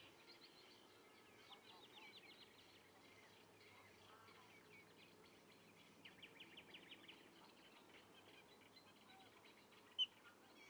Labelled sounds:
Bluethroat (Luscinia svecica)
- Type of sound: song